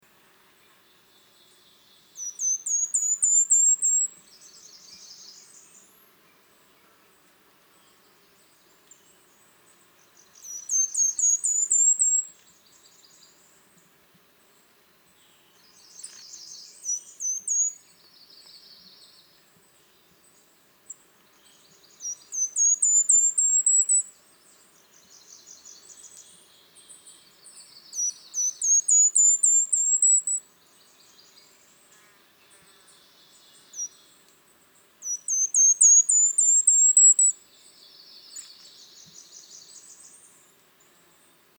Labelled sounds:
Golden-crowned Kinglet (Regulus satrapa)
- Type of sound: song
- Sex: male
- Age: adult
- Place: Miller State Park (near Peterborough), Hillsborough County, New Hampshire, United States
- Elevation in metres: 460
- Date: 0202-07-03 09:30